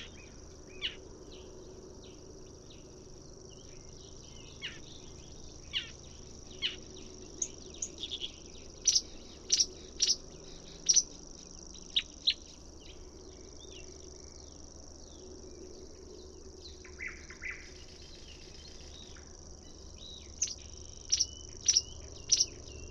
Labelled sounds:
Marsh Warbler (Acrocephalus palustris)